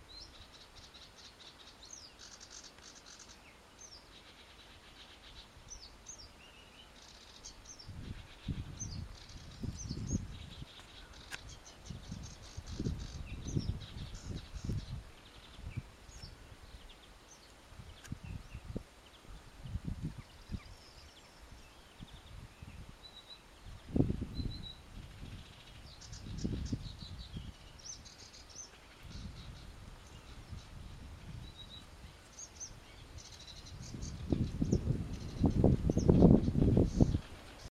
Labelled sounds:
Sedge Warbler (Acrocephalus schoenobaenus)
- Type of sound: song